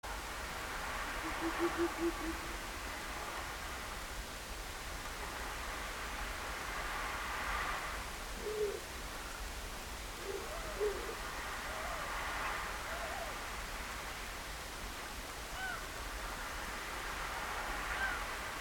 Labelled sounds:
Ural Owl (Strix uralensis)
- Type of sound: song
- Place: Khasanskiy rayon, Primorskiy kray, Russian Federation
- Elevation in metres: 30
- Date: 2016-04-27 09:00